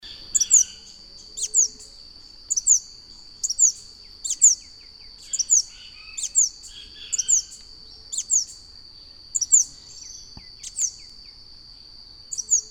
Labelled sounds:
Chestnut-vented Conebill (Conirostrum speciosum)
- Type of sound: song
- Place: Pirapora, MG. Córrego dos Ovos, Brazil
- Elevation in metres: 500
- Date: 2002-02-12 06:50
- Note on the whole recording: Gallery forest in caatinga. Male, in canopy